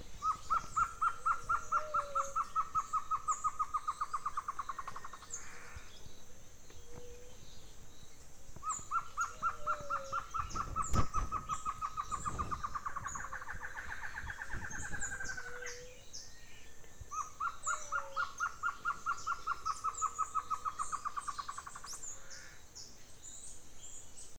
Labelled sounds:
Black Antshrike (Thamnophilus nigriceps)
- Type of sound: call
- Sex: female, male
- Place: Torti, San Francisco Nature Reserve, Panama
- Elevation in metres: 320
- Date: 2016-09-03 07:30
- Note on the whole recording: A pair foraging in moderately dense midlevel understorey